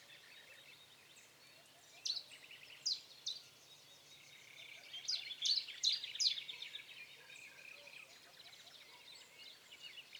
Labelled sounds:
Common Chiffchaff (Phylloscopus collybita)
- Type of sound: song